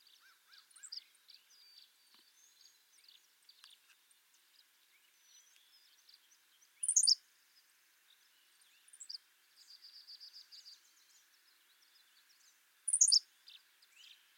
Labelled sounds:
Henslow's Sparrow (Centronyx henslowii)
- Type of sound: song